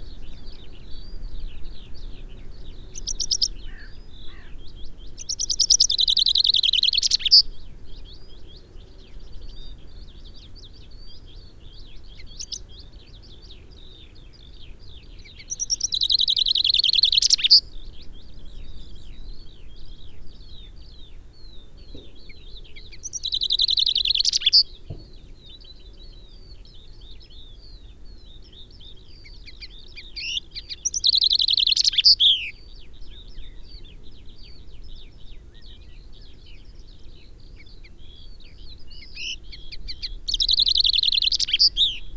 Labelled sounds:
Common Chaffinch (Fringilla coelebs)
- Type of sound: song